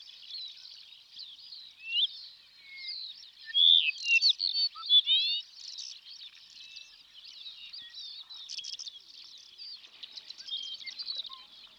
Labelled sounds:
Dupont's Lark (Chersophilus duponti)
- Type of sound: song
- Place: Campo de Belchite (near Codo), Zaragoza, Aragon, Spain
- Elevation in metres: 260
- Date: 2022-05-18 06:00